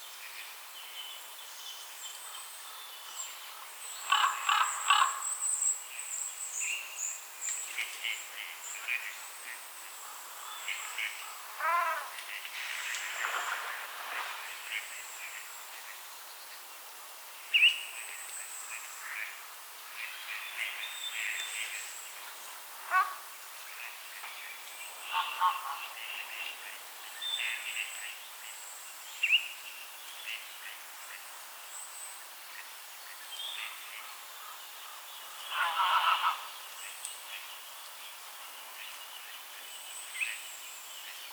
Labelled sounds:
Northern Raven (Corvus corax)